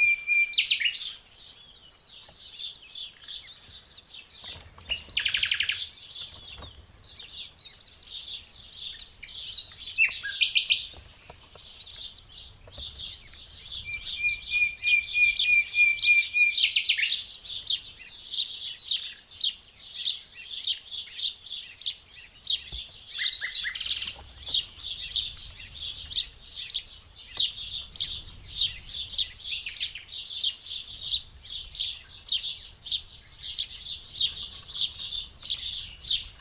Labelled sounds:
House Sparrow (Passer domesticus)